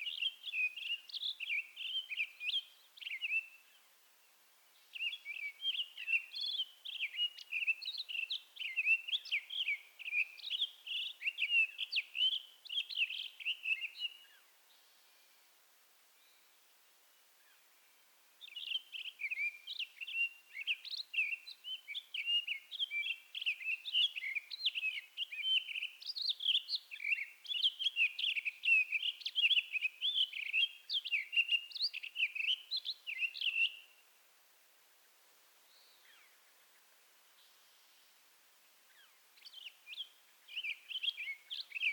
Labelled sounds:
Townsend's Solitaire (Myadestes townsendi)
- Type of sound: song